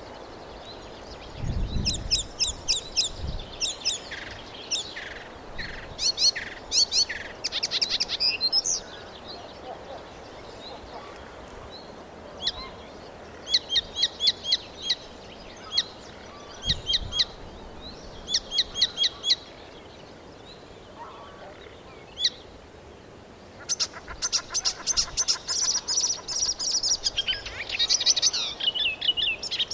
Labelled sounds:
Icterine Warbler (Hippolais icterina)
- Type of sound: song